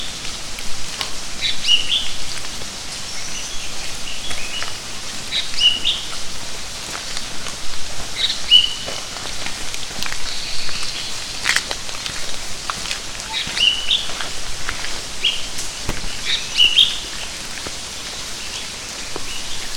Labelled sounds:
Chestnut Bulbul (Hemixos castanonotus)
- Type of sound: call
- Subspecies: canipennis
- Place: Emei Feng, Fujian, China
- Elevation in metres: 950
- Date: 2017-04-27 09:30